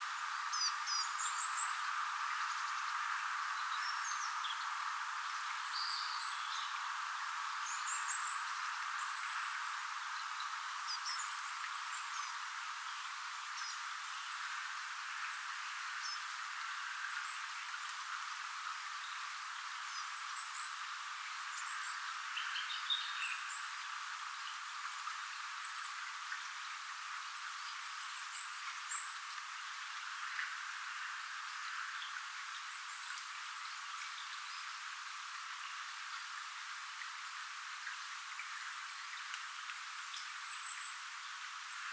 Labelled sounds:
Coal Tit (Periparus ater)
- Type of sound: call
- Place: Siebentischwald, Augsburg, Bavarian Swabia, Bavaria, Germany
- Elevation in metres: 500
- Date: 2014-08-28 08:00